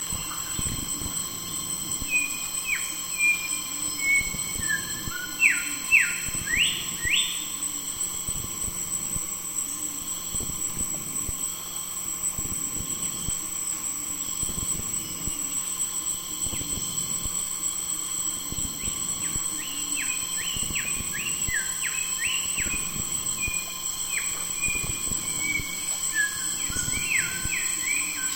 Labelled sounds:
Grey Whistler (Pachycephala simplex)
- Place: Dabra, Southern Mamberamo basin, Papua, Indonesia
- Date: 2000-09-07 16:05